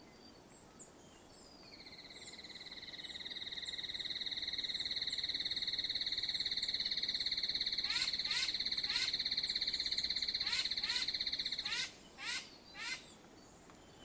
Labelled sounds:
Trilling Tapaculo (Scytalopus parvirostris)
- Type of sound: song
- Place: Chuspipata, La Paz, Bolivia
- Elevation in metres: 3013
- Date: 2011-09-09 6:55
- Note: Natural song. Distance to mic. 10m, not seen